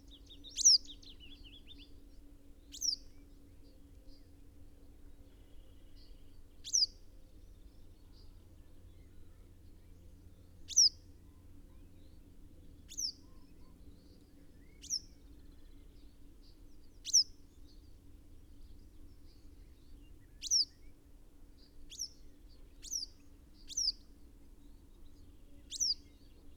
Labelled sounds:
Western Yellow Wagtail (Motacilla flava)